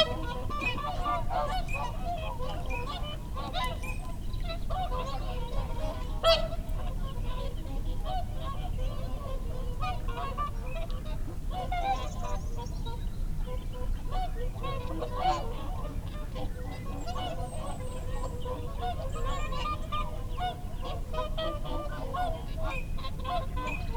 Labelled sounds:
Whooper Swan (Cygnus cygnus)